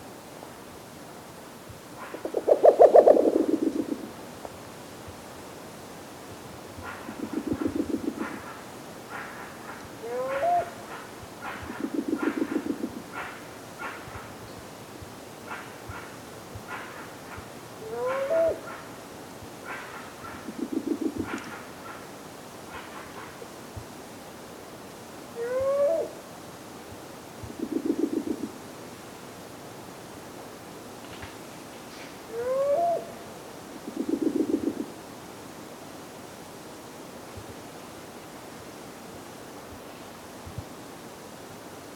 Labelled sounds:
Tawny-browed Owl (Pulsatrix koeniswaldiana)